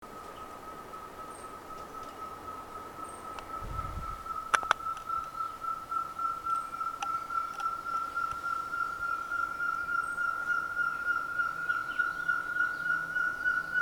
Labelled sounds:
Red-breasted Partridge (Arborophila hyperythra)
- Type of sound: song
- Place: Mount Kinabalu, Sabah, Borneo, Malaysia
- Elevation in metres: 1600
- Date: 2010-03-20 10:30
- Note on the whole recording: altitude is approx